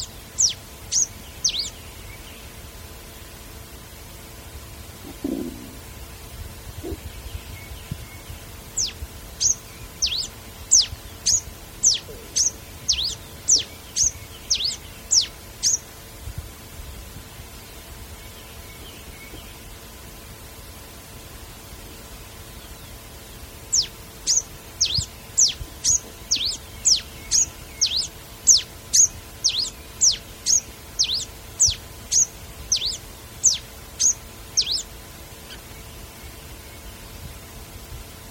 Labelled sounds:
Rusty-browed Warbling Finch (Microspingus erythrophrys)
- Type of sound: dawn song